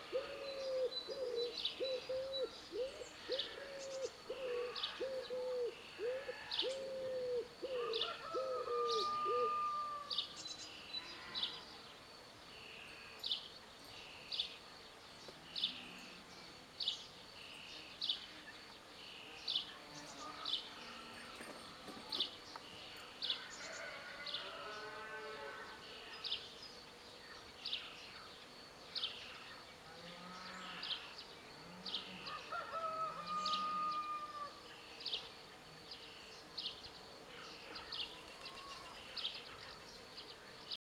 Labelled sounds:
Common Wood Pigeon (Columba palumbus)
- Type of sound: song